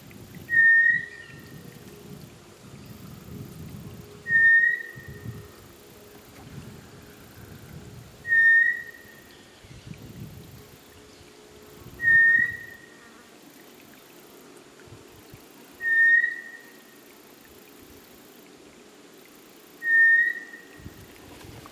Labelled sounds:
Cinereous Tinamou (Crypturellus cinereus)
- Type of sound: song
- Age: adult
- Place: Sinop, Mato Grosso, Estrada Clotilde2 Brejo, Brazil
- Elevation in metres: 360
- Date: 2023-02-19 10:42
- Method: in the hand